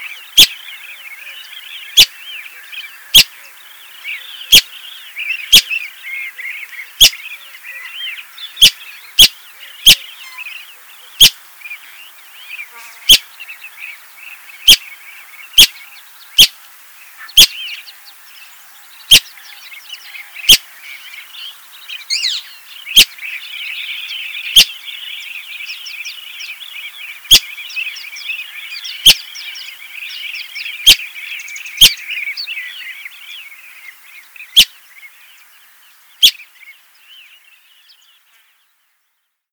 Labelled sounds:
Village Weaver (Ploceus cucullatus)
- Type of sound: call